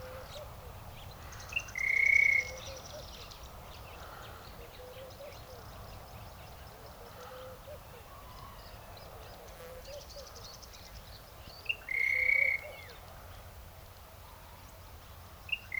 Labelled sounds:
Brubru (Nilaus afer)
- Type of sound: call